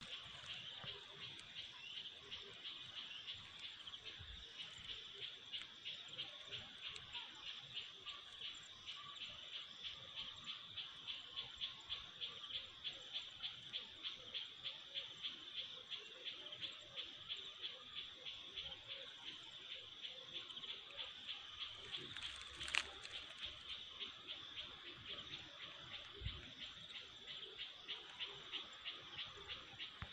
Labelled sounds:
Black-throated Wattle-eye (Platysteira peltata)
- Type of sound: call
- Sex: male
- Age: adult
- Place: Mandegee farm, Kenya
- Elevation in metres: 1500
- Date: 2022-03-09 18:37
- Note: in riverine woodlands